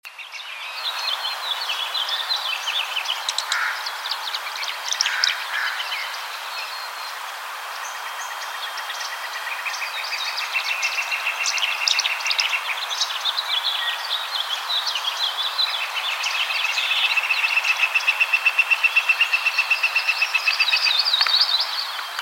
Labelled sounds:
Tree Swallow (Tachycineta bicolor)
- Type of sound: song
- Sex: male
- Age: adult
- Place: Whitaker Ponds Nature Park, Portland, Multnomah County, Oregon, United States
- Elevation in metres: 0
- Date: 2019-04-21 15:27